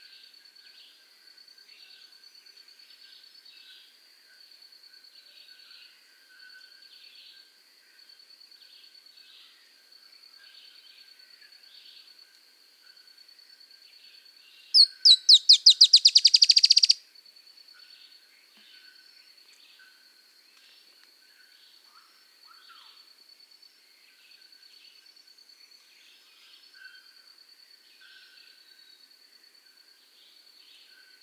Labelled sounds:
Dusky-tailed Antbird (Drymophila malura)
- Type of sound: song